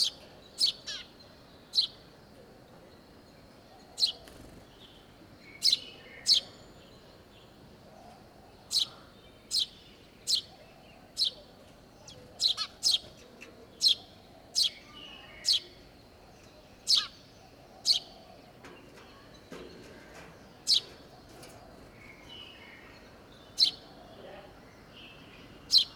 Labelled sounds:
Eurasian Tree Sparrow (Passer montanus)
- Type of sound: call